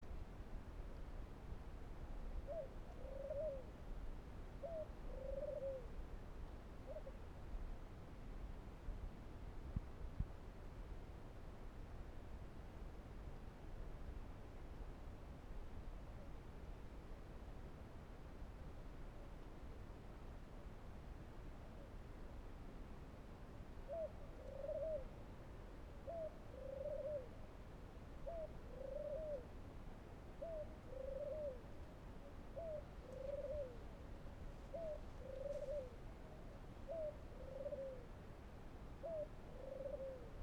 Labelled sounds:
African Collared Dove (Streptopelia roseogrisea)
- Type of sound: call, song
- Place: Farasan Island, Jazan, Saudi Arabia
- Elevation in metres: 0
- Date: 2021-05-16 07:00